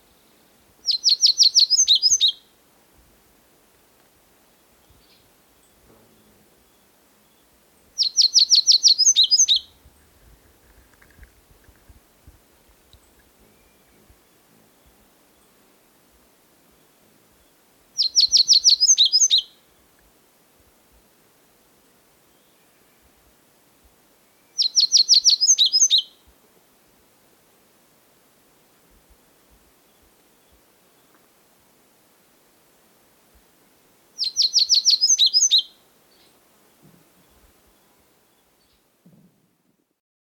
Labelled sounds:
Yellow-eyed Junco (Junco phaeonotus)
- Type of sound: song